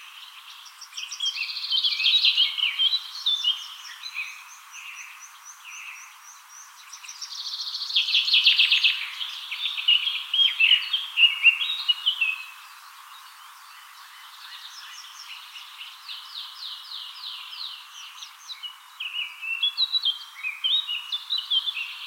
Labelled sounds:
Song Thrush (Turdus philomelos)
- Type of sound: song